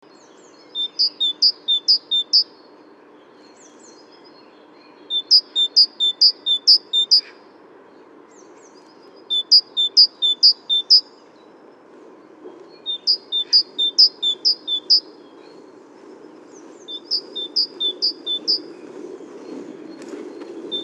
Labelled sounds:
Great Tit (Parus major)
- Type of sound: song
- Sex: male
- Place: Paris, Arrondissement de Paris, Île-de-France, France
- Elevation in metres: 50
- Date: 2020-03-07 09:30